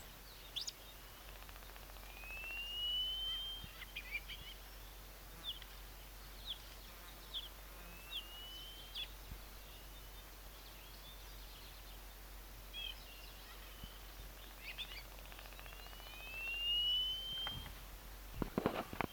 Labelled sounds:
Capped Wheatear (Oenanthe pileata)
- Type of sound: call, contact call?
- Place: Berseba, Reddersburg, Free State, South Africa
- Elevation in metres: 1500
- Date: 2018-03-23 09:30